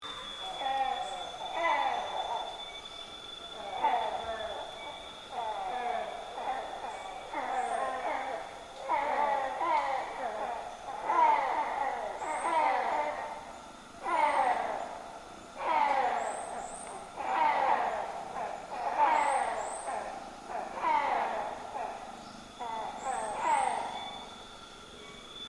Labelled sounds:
Rufous Hornbill (Buceros hydrocorax)
- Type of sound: call
- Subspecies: mindanensis
- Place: Mindanao; Zamboanga, Pasonanca Watershed Reserve, Cabonegro, Philippines
- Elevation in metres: 650
- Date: 2009-12-09
- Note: Previously published on AVoCet as AV8110. Certainty: 100%. ID determined by: not specifically indicated; recordist normally sees birds recorded and indicates if any question. GPS: estimate from Google Earth